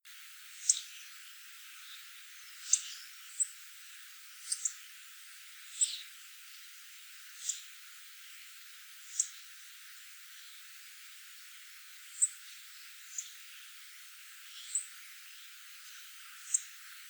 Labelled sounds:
Hawfinch (Coccothraustes coccothraustes)
- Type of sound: call
- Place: Driebergen-Rijsenburg, Utrechtse Heuvelrug, Utrecht, Netherlands
- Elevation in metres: 10
- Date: 2014-02-08 15:46